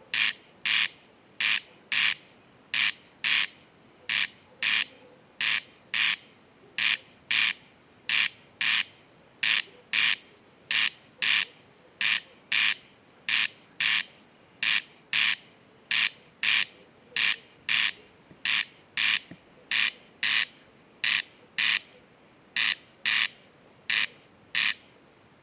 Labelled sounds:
Corn Crake (Crex crex)
- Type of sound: song